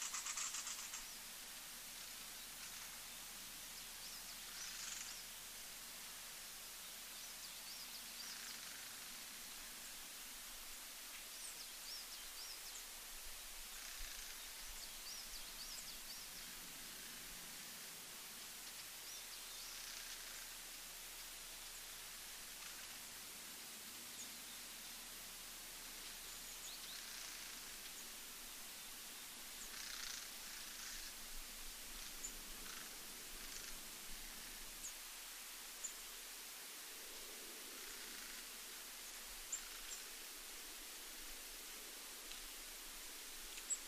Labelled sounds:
Mistle Thrush (Turdus viscivorus)